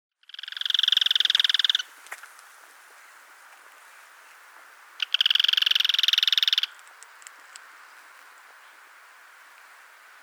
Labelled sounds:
Yellow-chinned Spinetail (Certhiaxis cinnamomeus)
- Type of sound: song
- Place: Aripo Livestock Station, Trinidad & Tobago
- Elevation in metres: 50
- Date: 2019-02-20 09:30